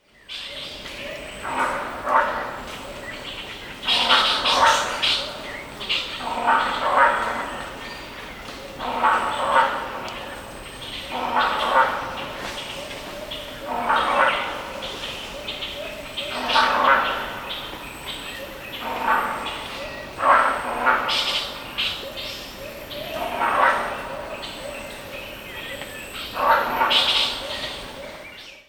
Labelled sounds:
Great Hornbill (Buceros bicornis)
- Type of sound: call
- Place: KM 16-18, Kaengkrachan NP, Thailand
- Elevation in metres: 380
- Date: 2014-07-25 06:00